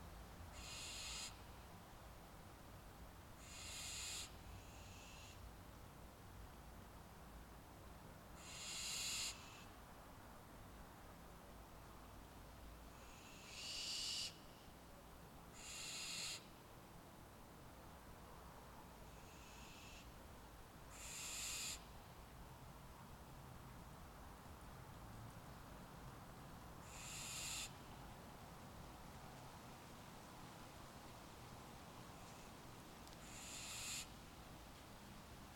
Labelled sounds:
Western Barn Owl (Tyto alba)
- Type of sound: begging call